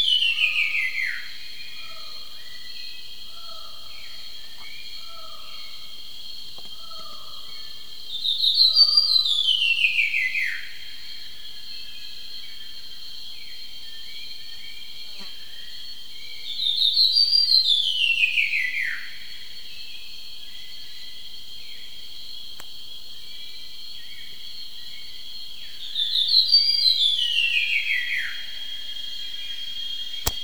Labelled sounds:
Sumichrast's Wren (Hylorchilus sumichrasti)
- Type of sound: song